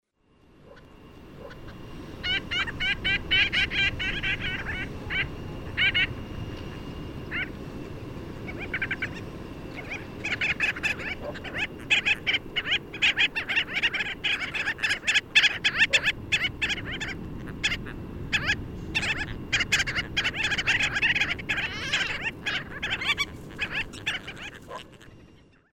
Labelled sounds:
Gull-billed Tern (Gelochelidon nilotica)
- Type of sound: call
- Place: Guayas: "Ecuasal", near Salinas, Santa Elena Peninsula, Ecuador
- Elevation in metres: 10
- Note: Moore et al. 2013: Bird Sounds of Ecuador DVD Several perched birds